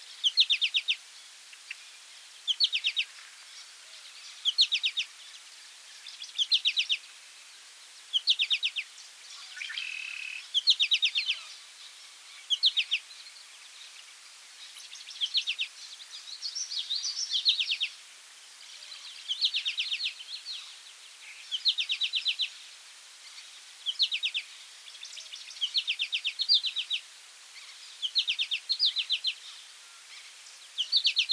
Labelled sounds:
American Goldfinch (Spinus tristis)
- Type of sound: song